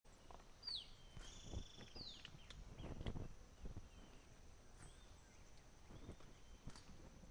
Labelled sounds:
Bolivian Tyrannulet (Zimmerius bolivianus)
- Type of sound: call
- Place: Miguelito Pipeline Rd., Cochabamba dept., Bolivia
- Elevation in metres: 1700
- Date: 2016-09-12 10:00
- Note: One of the same birds as in XC349162, giving both calls identified therein